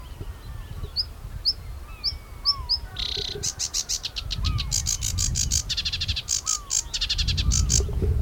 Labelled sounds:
Sedge Warbler (Acrocephalus schoenobaenus)
- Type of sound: song
- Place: Arrondissement de Dunkerque (near Boëseghem), Nord, Hauts-de-France, France
- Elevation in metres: 20
- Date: 2023-04-29 08:28